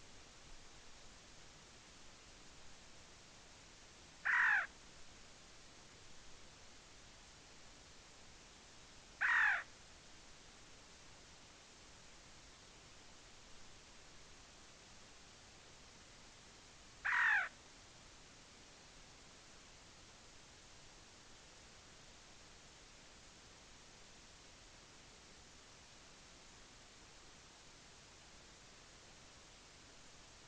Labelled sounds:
Australian Owlet-nightjar (Aegotheles cristatus)
- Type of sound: call